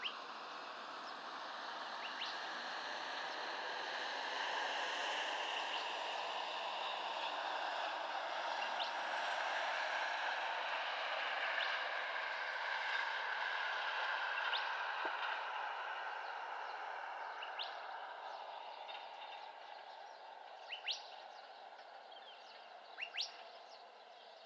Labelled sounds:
Curve-billed Thrasher (Toxostoma curvirostre)
- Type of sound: call